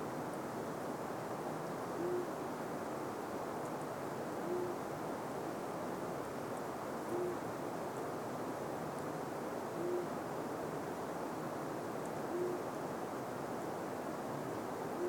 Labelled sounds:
Long-eared Owl (Asio otus)
- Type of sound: song